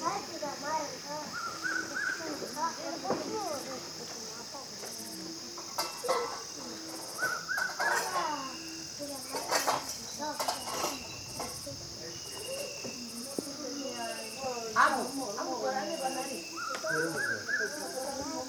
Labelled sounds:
Pacific Koel (Eudynamys orientalis)
- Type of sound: song